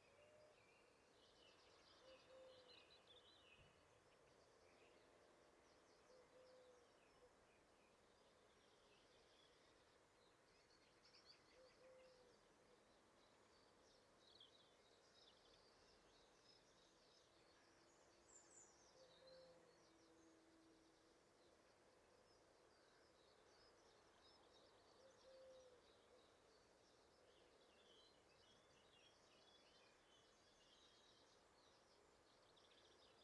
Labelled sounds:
Song Thrush (Turdus philomelos)